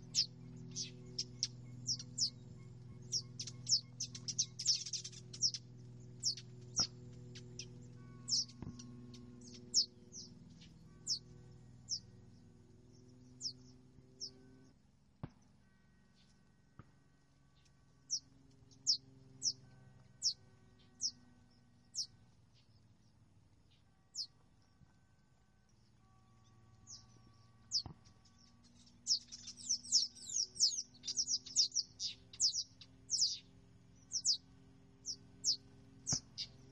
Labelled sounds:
Black-headed Weaver (Ploceus melanocephalus)